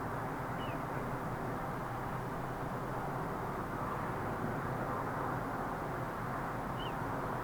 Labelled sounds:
Little Ringed Plover (Charadrius dubius)
- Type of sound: nocturnal flight call
- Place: Lokeren, Oost-Vlaanderen, Vlaanderen, Belgium
- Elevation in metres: 10
- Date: 2020-05-31 23:55